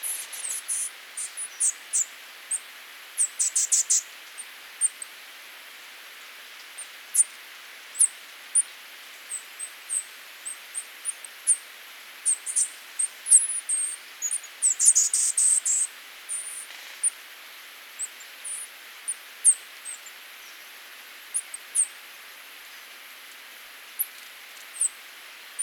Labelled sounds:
Rifleman (Acanthisitta chloris)
- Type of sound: call